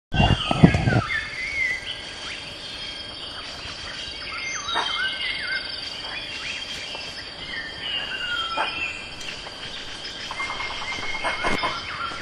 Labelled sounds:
Hainan Peacock-Pheasant (Polyplectron katsumatae)
- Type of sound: song
- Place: Jianfengling Nature Reserve, Hainan Island, China
- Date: 2013-06-06